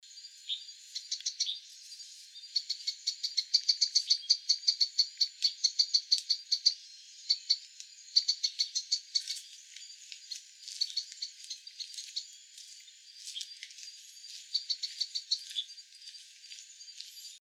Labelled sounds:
Hill Prinia (Prinia superciliaris)
- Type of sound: call
- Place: Liuxi He, Conghua, Guangdong Province, China
- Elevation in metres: 260
- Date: 2009-12-10 08:00